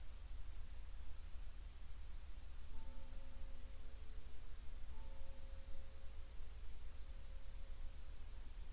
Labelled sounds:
Redwing (Turdus iliacus)
- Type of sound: call, flight call, nocturnal flight call
- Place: Flamborough, East Riding of Yorkshire, England, United Kingdom
- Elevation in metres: 50
- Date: 2022-03-30 02:00